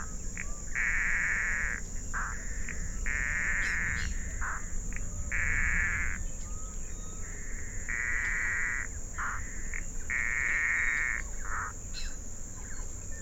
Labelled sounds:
Mato Grosso Antbird (Cercomacra melanaria)
- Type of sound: song